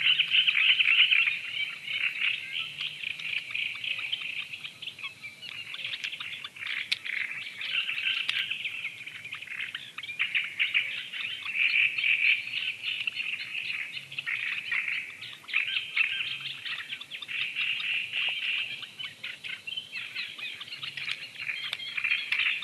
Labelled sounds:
Great Reed Warbler (Acrocephalus arundinaceus)
- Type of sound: song